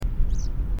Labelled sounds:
Western Yellow Wagtail (Motacilla flava)
- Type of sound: call
- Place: Pantelleria, Provincia di Trapani, Sicilia, Italy
- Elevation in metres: 0
- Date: 2019-09-06 14:45